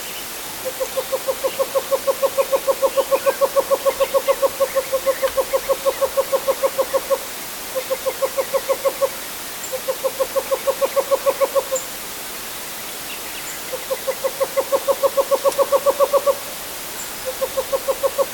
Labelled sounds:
Western Screech Owl (Megascops kennicottii)